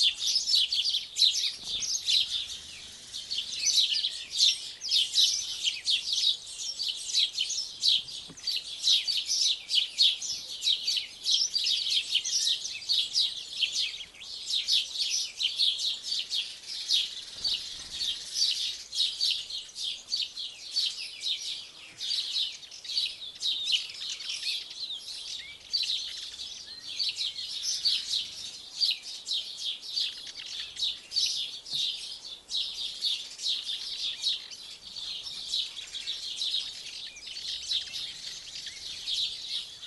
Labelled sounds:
House Sparrow (Passer domesticus)